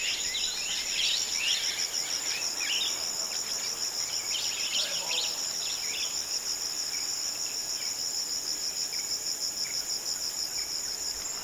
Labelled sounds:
Grosbeak Starling (Scissirostrum dubium)
- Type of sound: flight call
- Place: Indonesia-, Indonesia
- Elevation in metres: 10
- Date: 2013-09-20 16:00